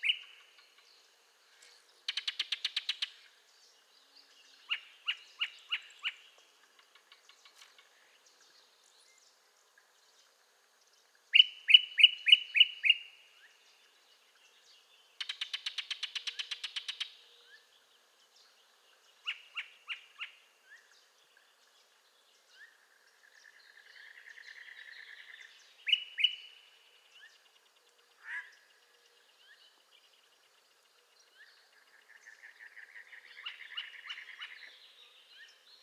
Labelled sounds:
Yellow-breasted Chat (Icteria virens)
- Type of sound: song